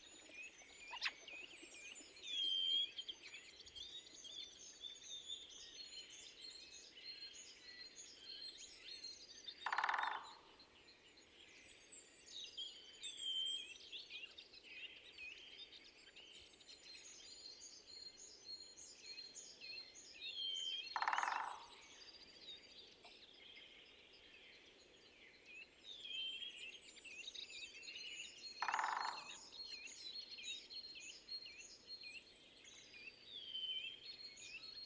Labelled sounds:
Great Spotted Woodpecker (Dendrocopos major)
- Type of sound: drumming